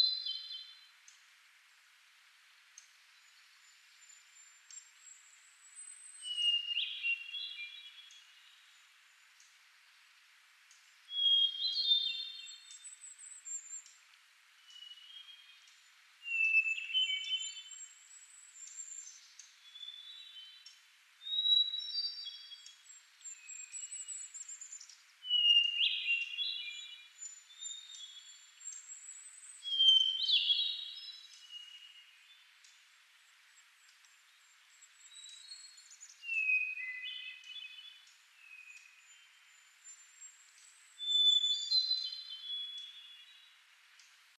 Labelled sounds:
Hermit Thrush (Catharus guttatus)
- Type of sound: song